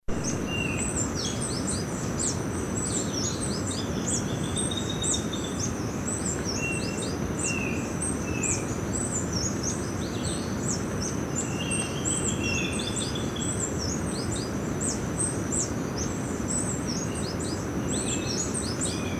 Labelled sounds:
Stripe-throated Hermit (Phaethornis striigularis)
- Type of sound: song
- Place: Pichincha: Río Guaycuyacu, Ecuador
- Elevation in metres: 515
- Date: 2004-02-23 07:40
- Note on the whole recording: Orchard in humid forest